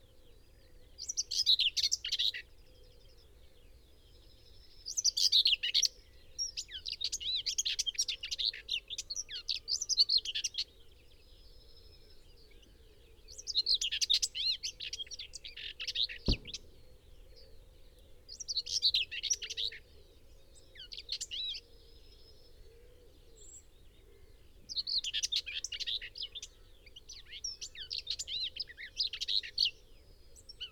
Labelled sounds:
Common Whitethroat (Curruca communis)
- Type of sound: song